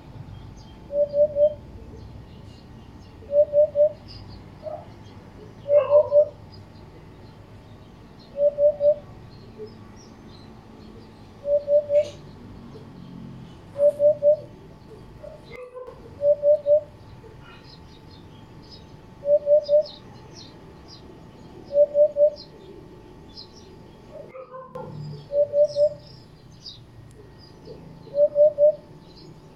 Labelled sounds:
Eurasian Hoopoe (Upupa epops)
- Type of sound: song